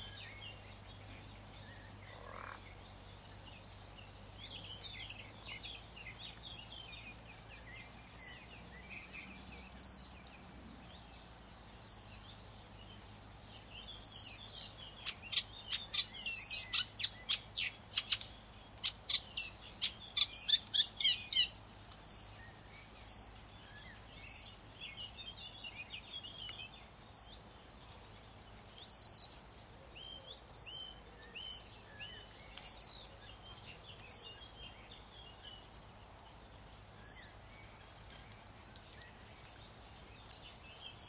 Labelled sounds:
Eurasian Reed Warbler (Acrocephalus scirpaceus)
- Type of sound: song